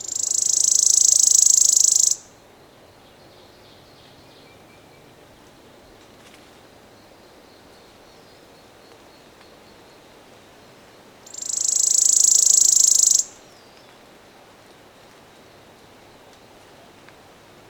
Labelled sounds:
Worm-eating Warbler (Helmitheros vermivorum)
- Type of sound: song